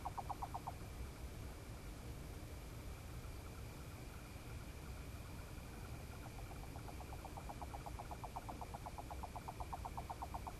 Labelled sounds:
Red-necked Nightjar (Caprimulgus ruficollis)